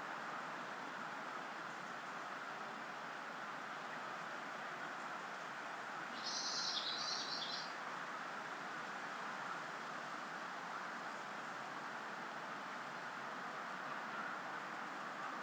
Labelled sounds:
Common Blackbird (Turdus merula)